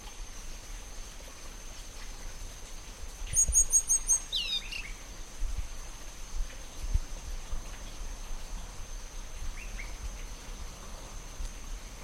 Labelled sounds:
Orange-bellied Euphonia (Euphonia xanthogaster)
- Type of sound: Song
- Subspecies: quitensis
- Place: Buenaventura Reserve, El Oro, Ecuador
- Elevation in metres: 1100
- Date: 2012-07-29 15:30
- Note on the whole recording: Male. Vocalizing while foraging